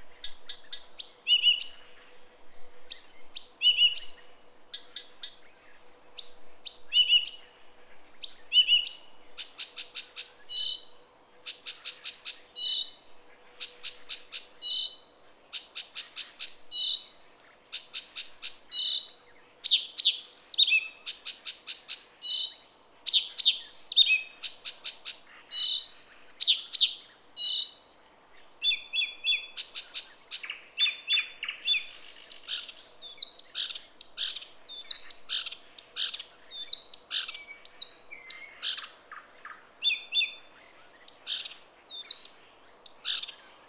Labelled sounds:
Blyth's Reed Warbler (Acrocephalus dumetorum)